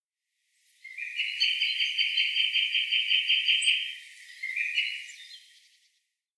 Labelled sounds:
Northern Goshawk (Accipiter gentilis)
- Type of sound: call
- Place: Essen-Stadtwald, Ruhrgebiet, Nordrhein-Westfalen, Germany
- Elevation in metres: 120
- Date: 2016-03-10 17:33